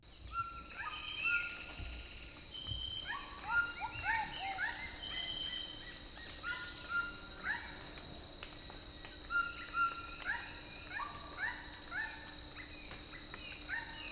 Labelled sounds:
White-throated Toucan (Ramphastos tucanus)
- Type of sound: song
- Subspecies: cuvieri
- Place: PNN Chiribiquete, Solano, Caquetá, Colombia
- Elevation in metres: 350
- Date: 2001-02-01